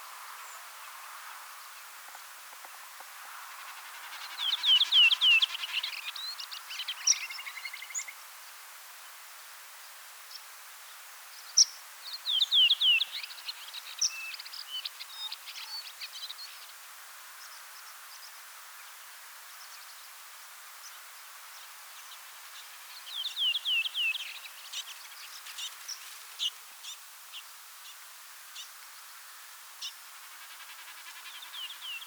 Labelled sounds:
Meadow Pipit (Anthus pratensis)